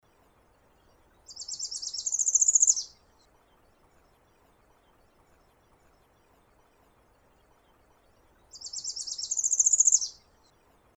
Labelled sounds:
Tropical Parula (Setophaga pitiayumi)
- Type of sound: song
- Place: Florencia, Caquetá, Colombia
- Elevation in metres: 1400
- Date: 2020-06-25 11:30
- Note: in canopy